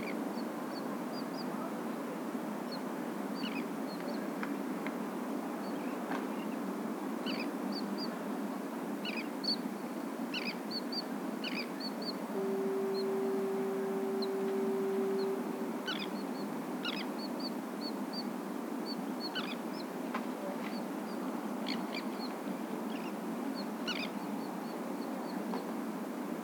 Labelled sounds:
Elegant Tern (Thalasseus elegans)
- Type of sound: call